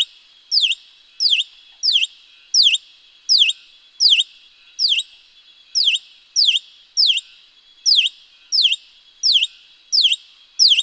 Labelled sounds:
Orange-throated Tanager (Wetmorethraupis sterrhopteron)
- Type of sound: dawn song